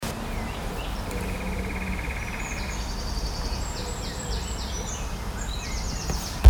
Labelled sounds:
Eurasian Wren (Troglodytes troglodytes)
- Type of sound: song
- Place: Great Britain (near Martlesham), Suffolk, England, United Kingdom
- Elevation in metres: 30
- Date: 2021-05-31 07:30
- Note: woodland